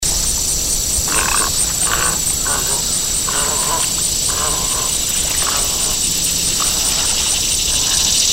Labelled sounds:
Great Egret (Ardea alba)
- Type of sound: alarm call
- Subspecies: egretta
- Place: Rankin Bottoms, White Pine, Tennessee, United States
- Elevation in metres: 100
- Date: 2010-07-21
- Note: Flushed from a tree